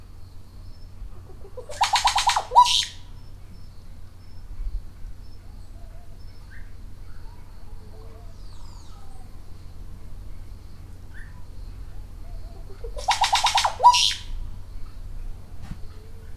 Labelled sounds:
Dusky-green Oropendola (Psarocolius atrovirens)
- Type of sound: song
- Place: Coroico, La Paz, BO, Bolivia
- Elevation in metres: 1800
- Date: 2005-11-17 09:20
- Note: track T445. Habitat: Garden. Weather: Clear, cool. Perch height: 5m. Distance to observer: 7m. Id-ed by: Voice+sight. Sex of main vocalizer: M. Number vocalizing: 1